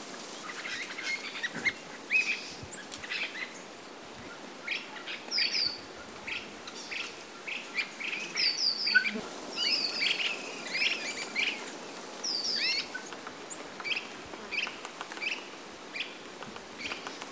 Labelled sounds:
Nutting's Flycatcher (Myiarchus nuttingi)
- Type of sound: call